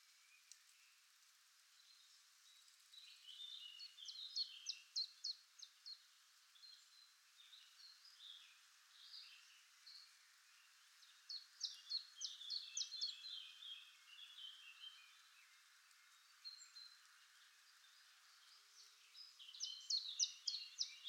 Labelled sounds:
Iberian Chiffchaff (Phylloscopus ibericus)